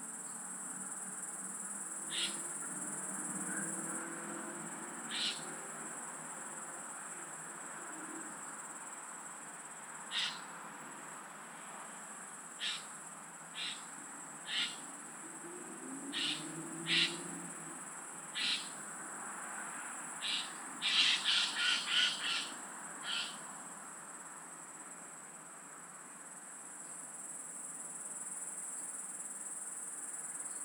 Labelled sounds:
Eurasian Jay (Garrulus glandarius)
- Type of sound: call